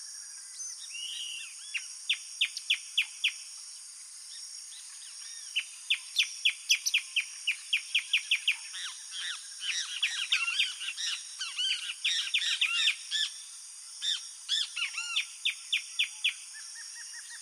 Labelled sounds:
Band-tailed Hornero (Furnarius figulus)
- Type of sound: call
- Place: Reserva Ecológica de Guapi Açu (REGUA), RJ, Brazil
- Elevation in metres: 30
- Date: 2015-10-25 12:00